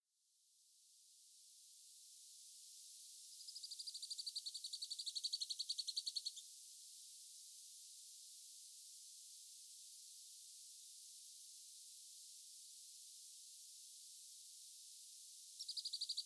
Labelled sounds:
Plain-mantled Tit-Spinetail (Leptasthenura aegithaloides)
- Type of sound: begging call, call, flight call, song
- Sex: female, male
- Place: Minas de Paramillos, Villavicencio, Mendoza, Argentina
- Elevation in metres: 2800
- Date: 2018-10-15 07:00